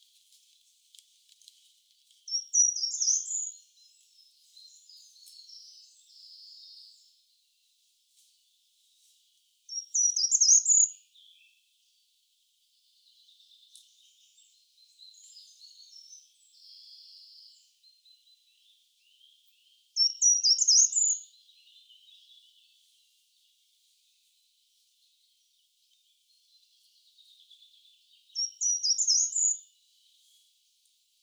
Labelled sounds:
Short-toed Treecreeper (Certhia brachydactyla)
- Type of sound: song
- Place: Arrondissement Ieper (near Ypres), West Flanders, Flanders, Belgium
- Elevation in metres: 40
- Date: 2022-04-17 10:00